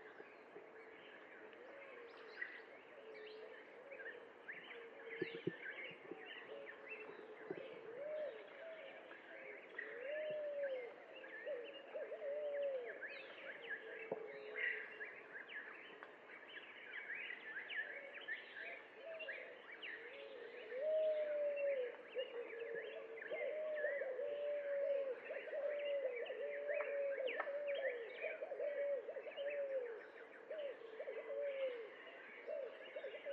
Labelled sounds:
Red-billed Pigeon (Patagioenas flavirostris)
- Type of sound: song